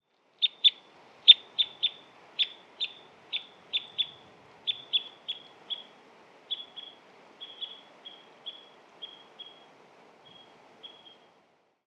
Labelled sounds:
Parrot Crossbill (Loxia pytyopsittacus)
- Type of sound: flight call
- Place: Bäcksjön, Umeå, Västerbottens län, Sweden
- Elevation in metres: 70
- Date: 2024-02-05 08:30
- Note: SNR 51dB (ISO/ITU). Call type N21